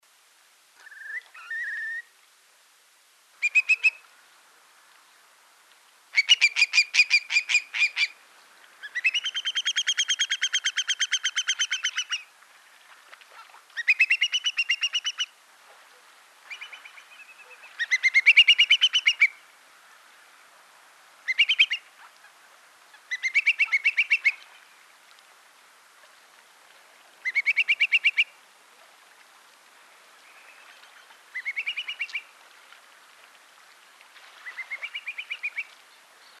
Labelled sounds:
Hudsonian Whimbrel (Numenius hudsonicus)
- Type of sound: flight call
- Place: Puerto Montt city, Llanquihue, Los Lagos, Chile
- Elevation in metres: 2
- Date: 2020-02-24 20:41
- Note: DCB 797-6b